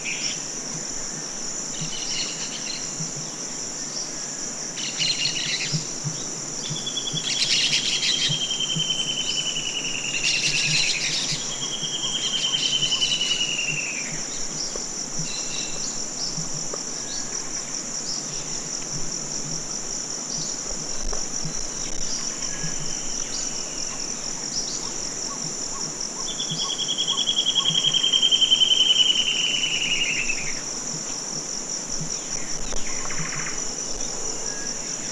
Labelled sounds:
White-browed Antbird (Myrmoborus leucophrys)